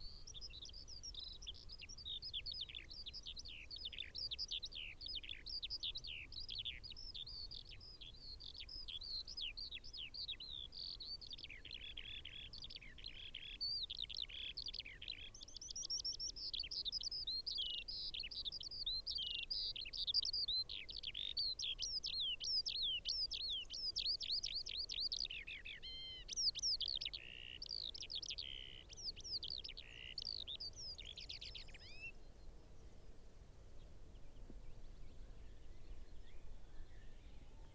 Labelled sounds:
Eurasian Skylark (Alauda arvensis)
- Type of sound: song